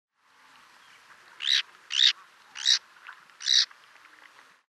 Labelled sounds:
White-winged Tern (Chlidonias leucopterus)